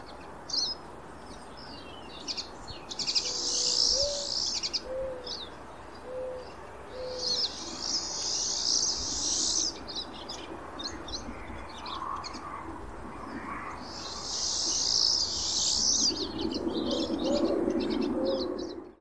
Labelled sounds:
Pine Siskin (Spinus pinus)
- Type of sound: song
- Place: Davis, CA, United States
- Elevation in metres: 20
- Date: 2020-03-18 08:30